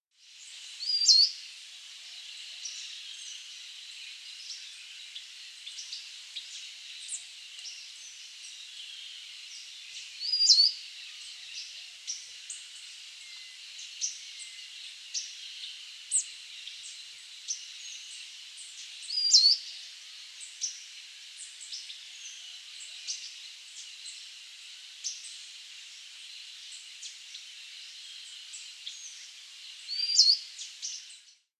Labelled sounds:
Forest Elaenia (Myiopagis gaimardii)
- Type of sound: call
- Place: Cocha Camungo, Madre de Dios, Peru
- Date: 2009-07-25 08:30
- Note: ID certainty 100%. (Archiv. tape 544 side A track 82 seq. A)